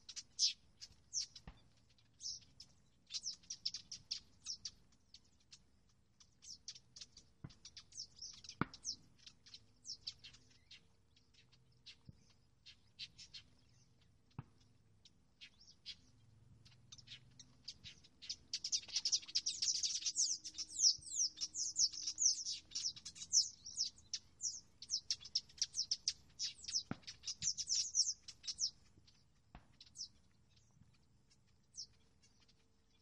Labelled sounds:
Black-headed Weaver (Ploceus melanocephalus)